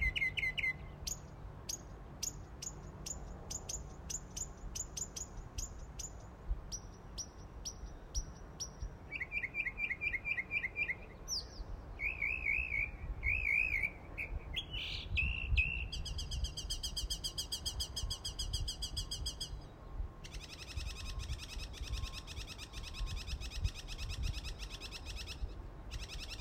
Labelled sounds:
Northern Mockingbird (Mimus polyglottos)